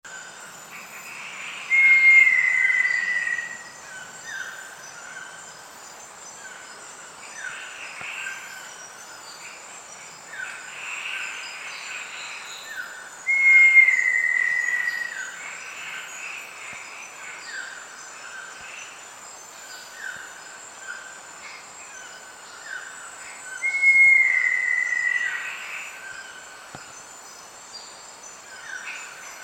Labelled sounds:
Little Tinamou (Crypturellus soui)
- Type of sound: song
- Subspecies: panamensis
- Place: Cerro Pirre (lower), Panama
- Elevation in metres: 90
- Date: 2016-12-15